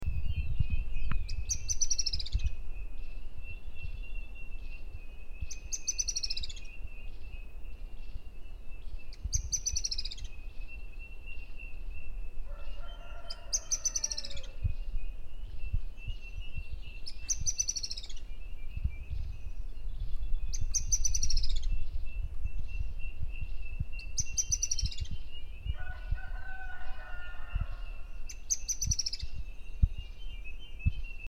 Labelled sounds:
Streak-capped Spinetail (Cranioleuca hellmayri)
- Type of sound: song
- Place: Sierra Nevada de Santa Marta, Magdalena, Colombia
- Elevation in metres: 2200
- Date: 2008-01-31 06:00
- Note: Took me a while to clearly see them, in the dark!